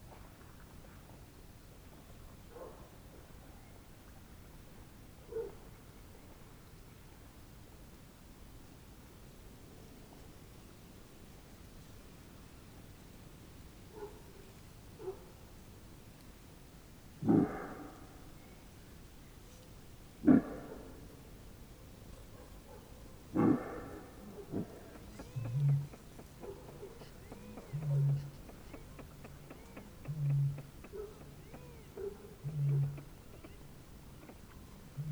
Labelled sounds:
Eurasian Bittern (Botaurus stellaris)
- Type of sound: song